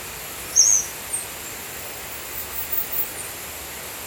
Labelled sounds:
Variegated Flycatcher (Empidonomus varius)
- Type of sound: call
- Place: Serra do Mato Grosso, Saquarema, Rio de Janeiro, Brazil
- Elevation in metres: 80
- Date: 2022-02-02 14:25